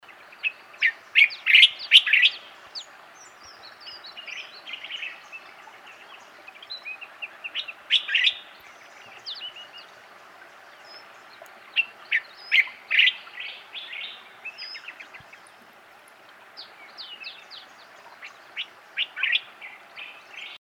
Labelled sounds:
Cape Bulbul (Pycnonotus capensis)
- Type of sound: song
- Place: Kransvleipoort, Western Cape, South Africa
- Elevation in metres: 300
- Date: 2017-09-16